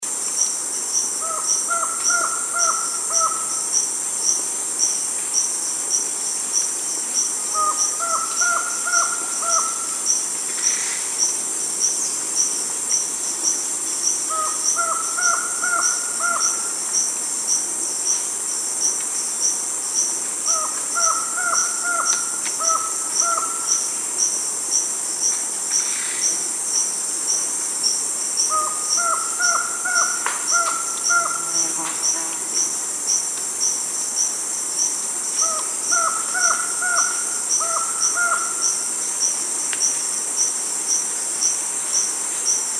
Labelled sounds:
Buckley's Forest Falcon (Micrastur buckleyi)
- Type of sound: song
- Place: Reserva Extrativista Alto Juruá. Foz do Tejo, Brazil
- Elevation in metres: 220
- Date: 1999-10-01 11:00